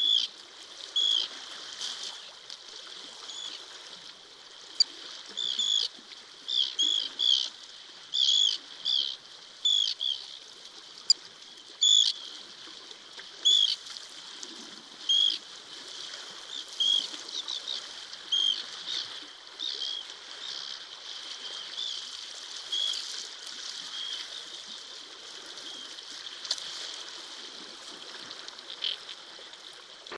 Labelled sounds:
Arctic Tern (Sterna paradisaea)
- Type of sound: call